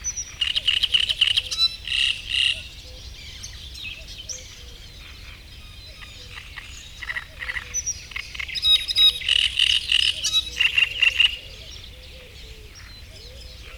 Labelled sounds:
Great Reed Warbler (Acrocephalus arundinaceus)
- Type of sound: song